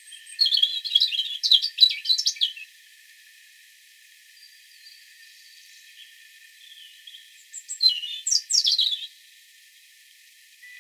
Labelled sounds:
European Robin (Erithacus rubecula)
- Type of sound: song